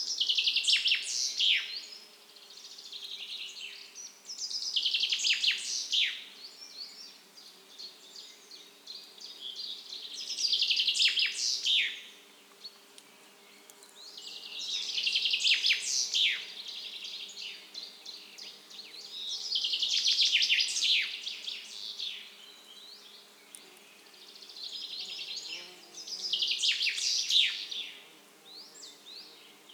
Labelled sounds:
Common Chaffinch (Fringilla coelebs)
- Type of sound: song